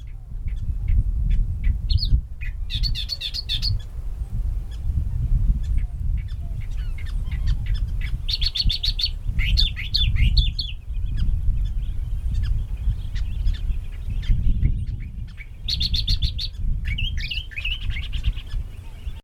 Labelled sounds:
Australian Reed Warbler (Acrocephalus australis)
- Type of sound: song